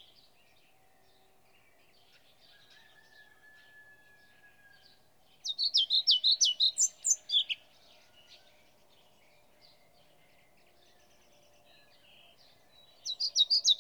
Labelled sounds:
European Pied Flycatcher (Ficedula hypoleuca)
- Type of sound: song